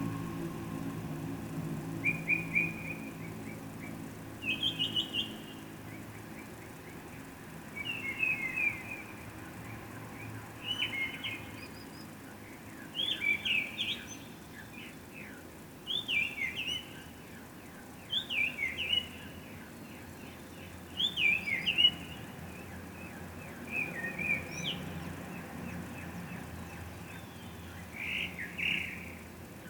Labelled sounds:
Tropical Mockingbird (Mimus gilvus)
- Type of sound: song